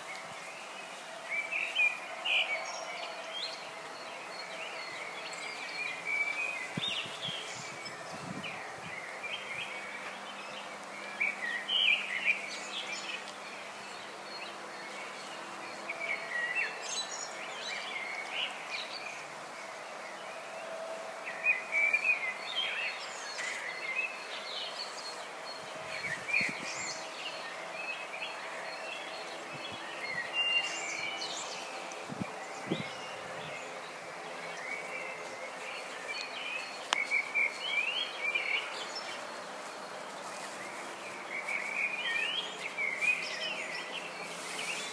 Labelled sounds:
Common Blackbird (Turdus merula)
- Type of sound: song